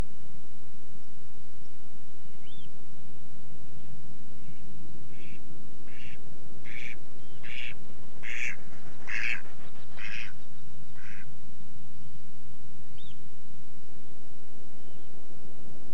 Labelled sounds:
Mallard (Anas platyrhynchos)
- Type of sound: nocturnal flight call
- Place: Tacumshane, Wexford, County Wexford, Ireland
- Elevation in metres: 0
- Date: 2022-05-02 02:00